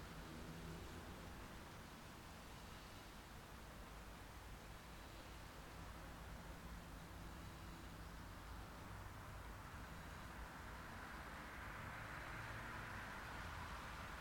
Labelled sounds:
Western Barn Owl (Tyto alba)